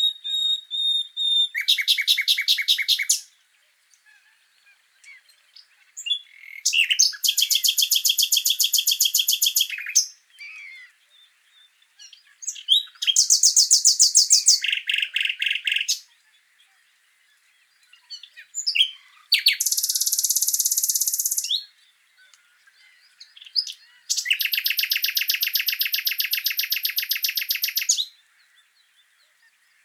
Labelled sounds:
Common Nightingale (Luscinia megarhynchos)
- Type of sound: song